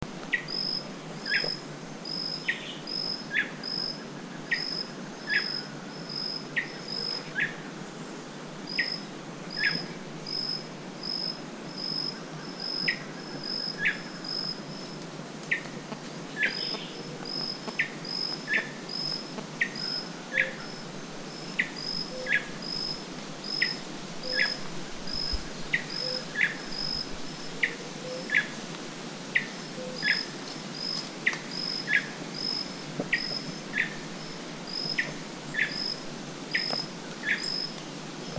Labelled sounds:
Southern White-fringed Antwren (Formicivora grisea)
- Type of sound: call
- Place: Sucupira - Santa Cruz Cabrália, Bahia, Brazil
- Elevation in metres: 80
- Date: 2015-09-26 07:00